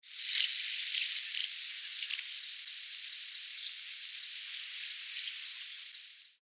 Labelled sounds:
White-fronted Ground Tyrant (Muscisaxicola albifrons)
- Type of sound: song
- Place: PN Lauca, Parinacota, I Region, Chile
- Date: 1999-11-03